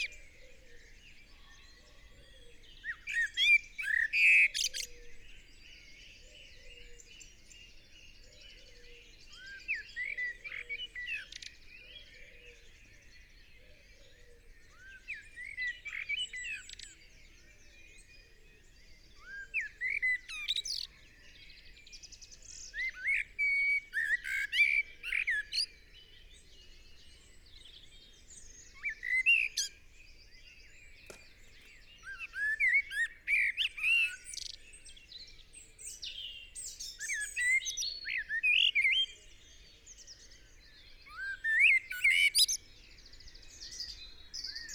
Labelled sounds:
Common Blackbird (Turdus merula)
- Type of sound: song